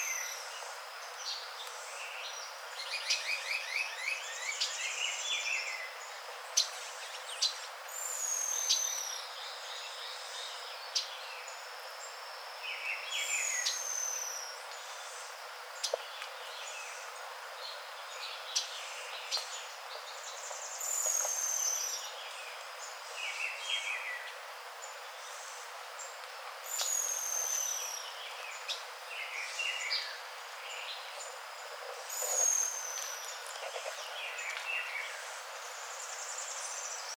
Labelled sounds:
White-whiskered Puffbird (Malacoptila panamensis)
- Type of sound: song